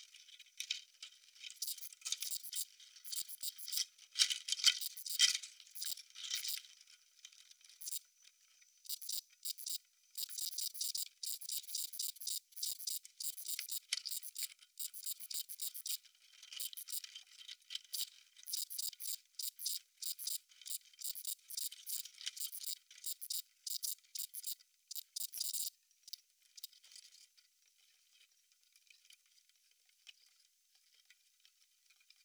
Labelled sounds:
Ligurian Alpine Bush-cricket (Anonconotus ligustinus)
- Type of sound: courtship song